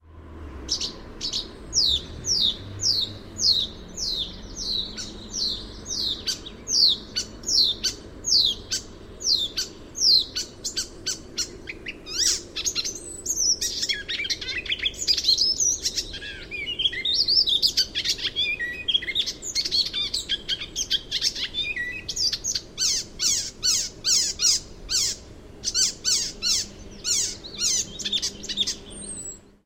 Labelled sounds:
Icterine Warbler (Hippolais icterina)
- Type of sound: song
- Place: Jönköping, Jönköpings län, Sweden
- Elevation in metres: 150
- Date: 2014-05-28 09:30